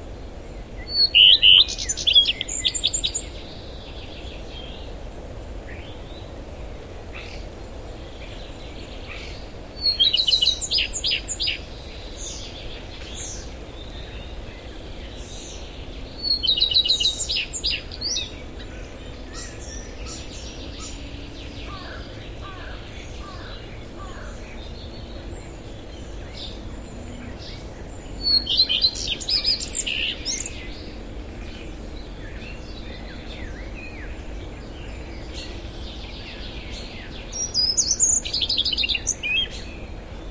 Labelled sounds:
Common Redstart (Phoenicurus phoenicurus)
- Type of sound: song